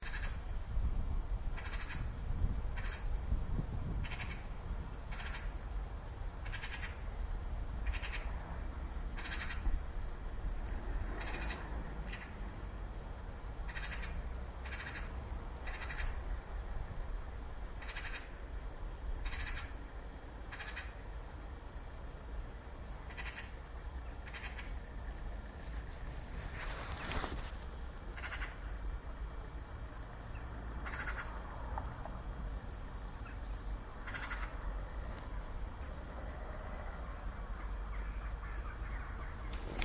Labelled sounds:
Eurasian Magpie (Pica pica)
- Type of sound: call
- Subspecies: pica
- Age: adult
- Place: Gmina Kęty (near Kęty), Powiat oświęcimski, Małopolskie, Poland
- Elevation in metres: 280
- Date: 2022-02-16 13:15